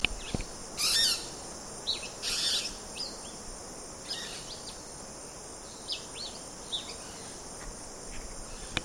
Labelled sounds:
Pohnpei Lorikeet (Trichoglossus rubiginosus)
- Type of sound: flight call
- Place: Dohlen Kahmar, Micronesia
- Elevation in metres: 96
- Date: 2010-11-26